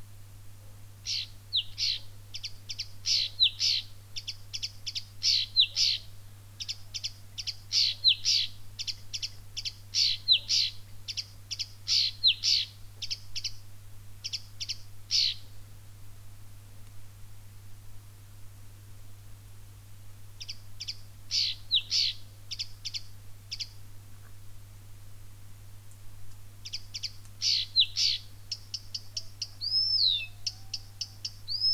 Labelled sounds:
Blyth's Reed Warbler (Acrocephalus dumetorum)
- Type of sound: song